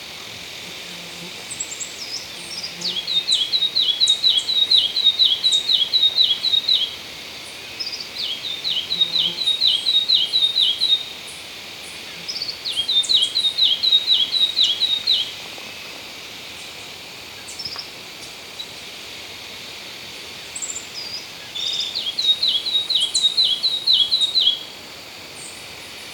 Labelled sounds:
Olivaceous Greenlet (Hylophilus olivaceus)
- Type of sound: song
- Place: Affluentes, Peru
- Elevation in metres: 1500
- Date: 2013-08-07 12:00